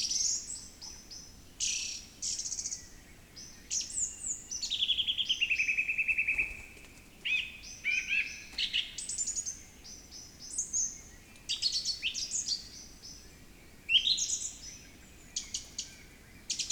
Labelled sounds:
Song Thrush (Turdus philomelos)
- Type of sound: song